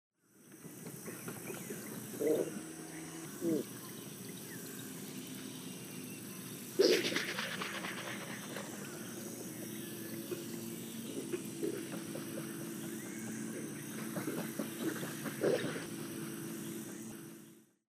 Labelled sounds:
Black Vulture (Coragyps atratus)
- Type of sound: call
- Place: Orlando Wetlands, Christmas, Orange County, Florida, United States
- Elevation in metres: 0
- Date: 2013-07-07 07:47
- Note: A couple of grunts and then some more grunts with flight takeoff from several birds